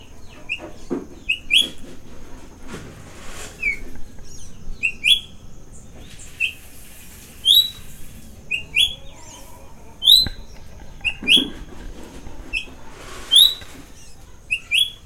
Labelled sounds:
Yellow Oriole (Icterus nigrogularis)
- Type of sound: song
- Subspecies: nigrogularis
- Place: Anapoima, Cundinamarca, Colombia
- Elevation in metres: 700
- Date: 2017-11-05 07:48